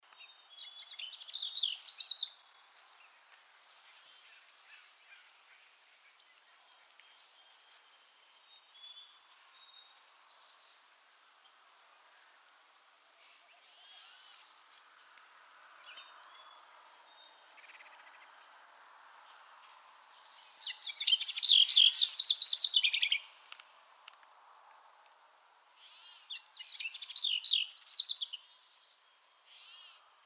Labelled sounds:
House Wren (Troglodytes aedon)
- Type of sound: song
- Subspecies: parkmanii
- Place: Middle Peak, San Diego, California, United States
- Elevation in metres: 1500
- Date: 2000-04-16
- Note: Black Oak zone